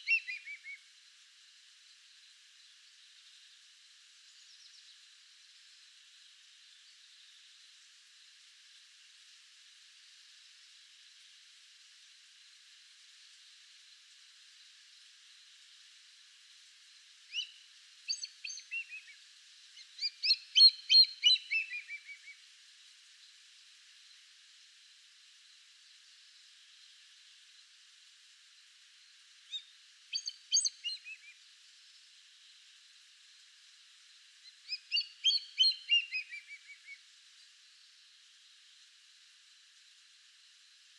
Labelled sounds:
Common Black Hawk (Buteogallus anthracinus)
- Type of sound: call